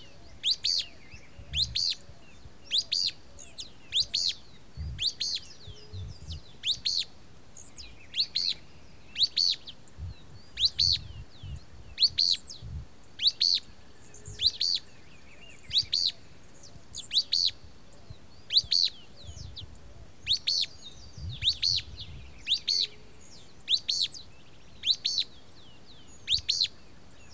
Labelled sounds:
Pale-breasted Spinetail (Synallaxis albescens)
- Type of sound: song